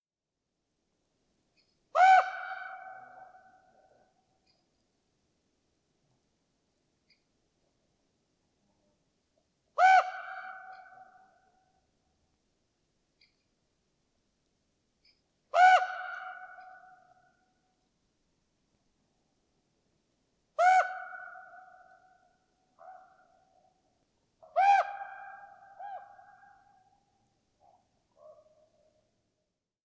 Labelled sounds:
Northern Raven (Corvus corax)
- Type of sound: call
- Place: Vindeln, Vindeln Municipality, Västerbottens län, Sweden
- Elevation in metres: 170
- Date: 2019-02-21 05:00